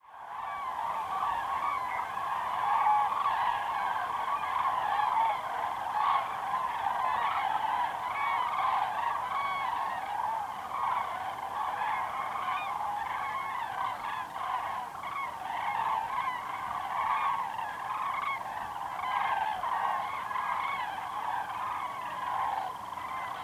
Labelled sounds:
Common Crane (Grus grus)
- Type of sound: call, flight call
- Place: Hoya de Huesca/Plana de Uesca (near Alcalá de Gurrea), Huesca, Aragón, Spain
- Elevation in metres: 420
- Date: 2021-02-03 19:00